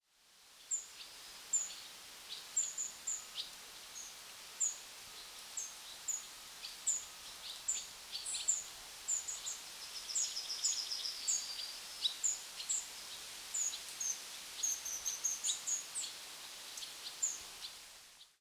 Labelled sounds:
Yellowhammer (Emberiza citrinella)
- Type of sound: begging call
- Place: Tychy, Tychy, śląskie, Poland
- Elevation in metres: 240
- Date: 2019-07-06 11:10